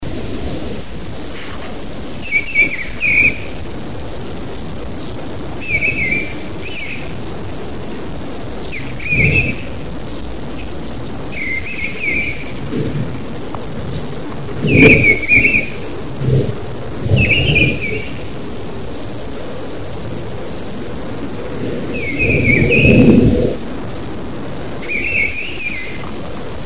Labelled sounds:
Mistle Thrush (Turdus viscivorus)
- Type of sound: song
- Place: Gmina Dębica (near Gumniska), dębicki, Województwo podkarpackie, Poland
- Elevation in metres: 360
- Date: 2018-04-02 14:30